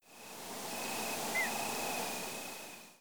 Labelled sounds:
Little Bittern (Ixobrychus minutus)
- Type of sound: flight call
- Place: Cordes-sur-Ciel, Tarn, Occitanie, France
- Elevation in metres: 280
- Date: 2019-08-28 04:46